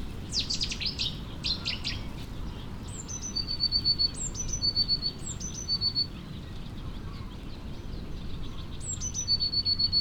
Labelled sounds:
Cetti's Warbler (Cettia cetti)
- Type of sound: song